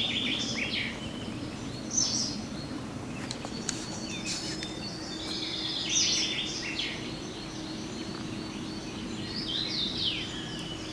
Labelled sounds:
Greenish Warbler (Phylloscopus trochiloides)
- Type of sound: call
- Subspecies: viridanus
- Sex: male
- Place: Cheboksary, gorod Cheboksary, Chuvashia, Russian Federation
- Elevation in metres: 150
- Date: 2015-05-31 09:30